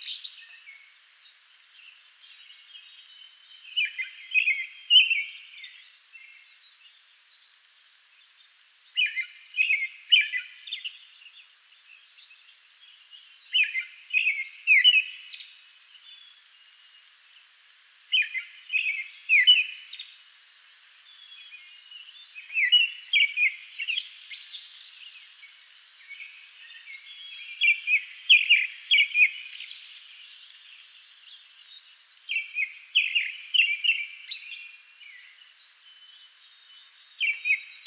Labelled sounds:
American Robin (Turdus migratorius)
- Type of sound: song